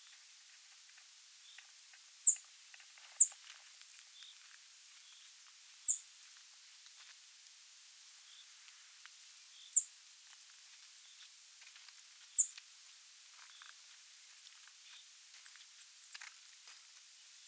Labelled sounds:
Rock Bunting (Emberiza cia)
- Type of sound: alarm call, call
- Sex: female, male
- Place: Valleraugue, Gard, Occitanie, France
- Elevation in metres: 1400
- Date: 2017-07-14 10:00